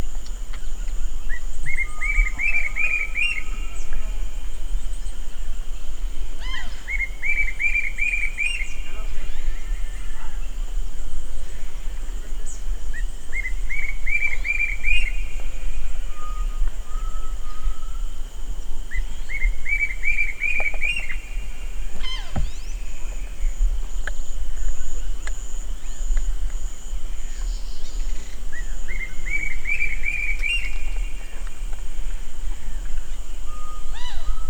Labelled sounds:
Bright-rumped Attila (Attila spadiceus)
- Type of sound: song
- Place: Cerro Azúl, Serranía de la Lindosa, San José Del Guaviare, Guaviare, Colombia
- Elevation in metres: 220
- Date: 2016-10-23 17:30
- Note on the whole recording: Varias vocalizaciones sobre el Cerro Azul, principalmente de A. spadiceus, C. undulatus, R. rupicola. al interior de bosque secundario en afloramiento rocoso